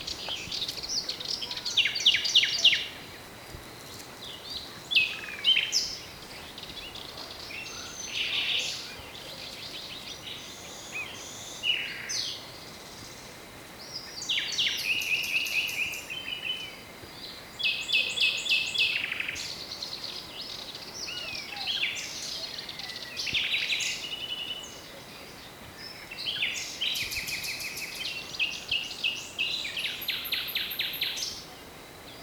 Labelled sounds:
Common Nightingale (Luscinia megarhynchos)
- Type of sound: song
- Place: Vila Nova de Cacela (near Tavira), Vila Real de Santo António, Faro, Portugal
- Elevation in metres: 0
- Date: 2019-05-04 20:32